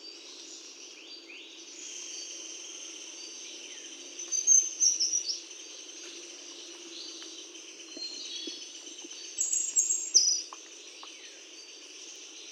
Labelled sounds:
Snowy-browed Flycatcher (Ficedula hyperythra)